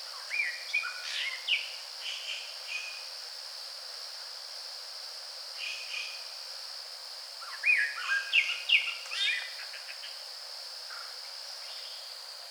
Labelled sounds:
Blue Mockingbird (Melanotis caerulescens)
- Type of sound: song